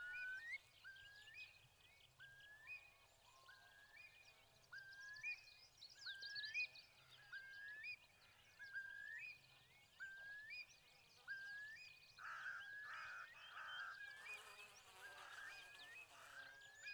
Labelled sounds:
Eurasian Curlew (Numenius arquata)